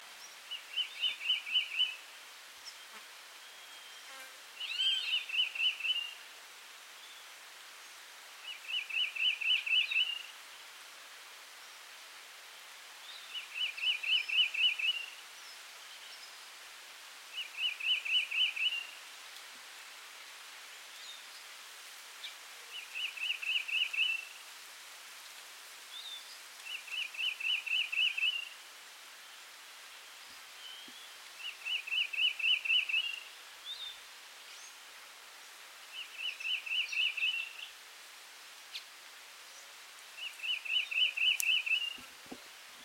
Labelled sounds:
Ashy-headed Greenlet (Hylophilus pectoralis)
- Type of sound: song
- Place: Kourou, Guatemala, French Guiana
- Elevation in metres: 10
- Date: 2018-11-30 11:30